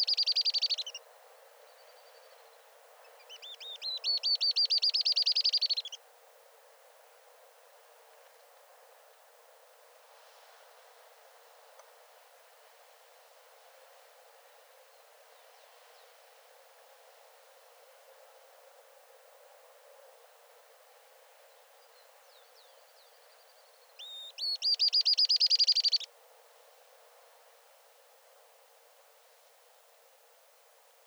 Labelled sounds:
Itatiaia Spinetail (Asthenes moreirae)
- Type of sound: song